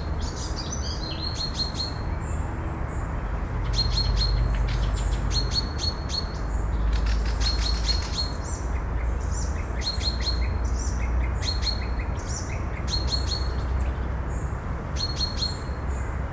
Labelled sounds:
Common Chaffinch (Fringilla coelebs)
- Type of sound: alarm call